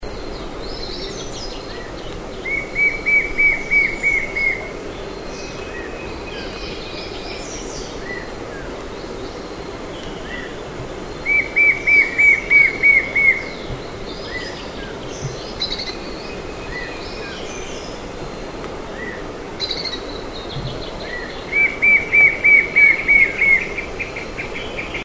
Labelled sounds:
White-shouldered Fire-eye (Pyriglena leucoptera)
- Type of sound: song
- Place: Itatiaia NP, RJ, Brazil
- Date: 1998-12-09 06:32